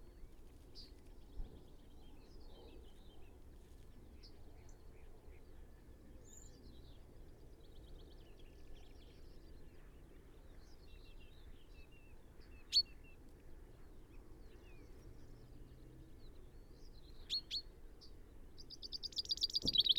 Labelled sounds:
Common Chaffinch (Fringilla coelebs)